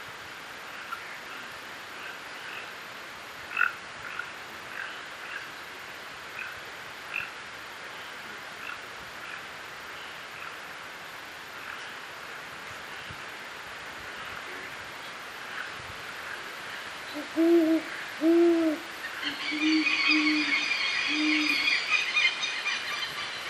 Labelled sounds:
Great Horned Owl (Bubo virginianus)